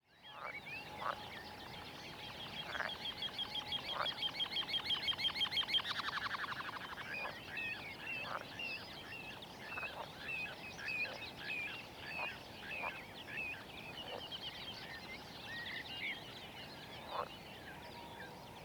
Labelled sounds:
Little Ringed Plover (Charadrius dubius)
- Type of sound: duet, song
- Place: Kirikuküla, Tõrva Rural Municipality, Valga maakond, Estonia
- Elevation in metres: 100
- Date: 2023-05-25 06:00